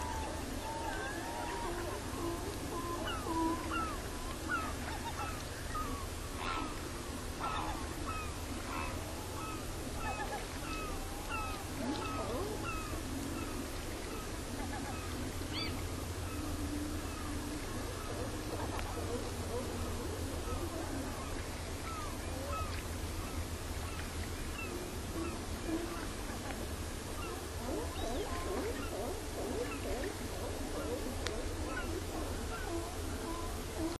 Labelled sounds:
Glaucous-winged Gull (Larus glaucescens)
- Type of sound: call